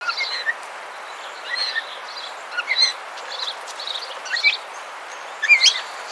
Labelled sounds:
Grey Catbird (Dumetella carolinensis)
- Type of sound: call
- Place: Biddeford Beach (East Point Sanctuary), York County, Maine, United States
- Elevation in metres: 10
- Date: 2017-06-07 10:26
- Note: Natural vocalization, bird was in a bush near the ground